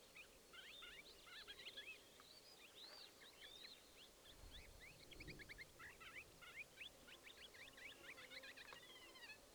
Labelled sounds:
Thekla's Lark (Galerida theklae)
- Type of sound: song
- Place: Boulemane Province, Fez-Meknès, Morocco
- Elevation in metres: 1300
- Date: 2019-05-12 10:00